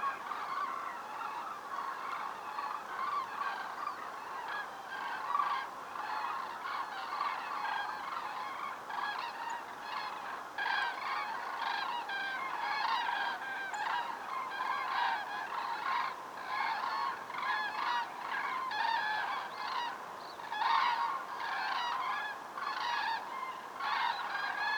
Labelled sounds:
Common Crane (Grus grus)
- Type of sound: nocturnal flight call